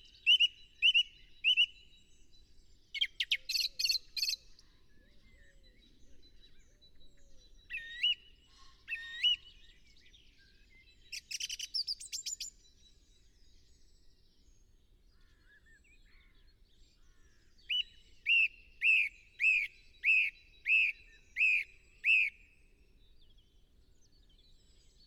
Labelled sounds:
Song Thrush (Turdus philomelos)
- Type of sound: song